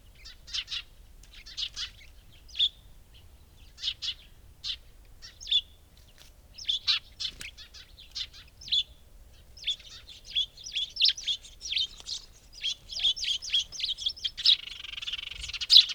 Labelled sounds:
Eurasian Tree Sparrow (Passer montanus)
- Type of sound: call